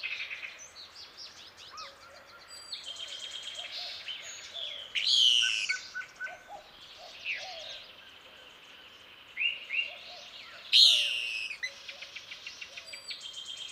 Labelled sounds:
Thick-billed Kingbird (Tyrannus crassirostris)
- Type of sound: call